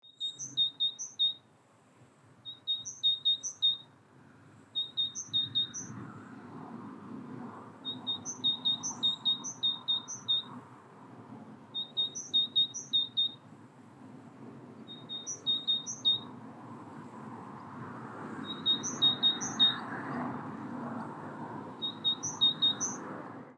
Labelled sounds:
Great Tit (Parus major)
- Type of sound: song
- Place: Santiago (near Tavira), Tavira, Faro, Portugal
- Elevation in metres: 30
- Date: 2021-03-15 16:20